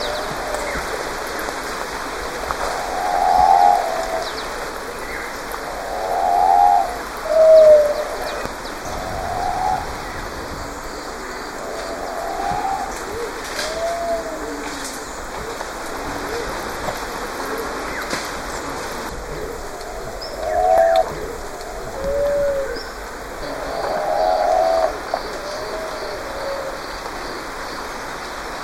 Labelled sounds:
Flores Sea Cuckoo-Dove (Macropygia macassariensis)
- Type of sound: call